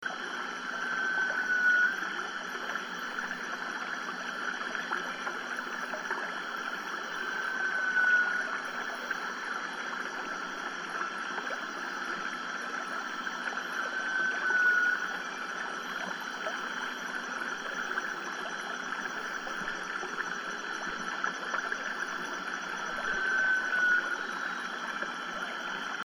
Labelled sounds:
Sunbittern (Eurypyga helias)
- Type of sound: song
- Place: Purus River, Boca do Acre, State of Amazonas, Brazil
- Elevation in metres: 150
- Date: 2017-07-20 18:30
- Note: FCF02229 - Fonoteca Casa da Floresta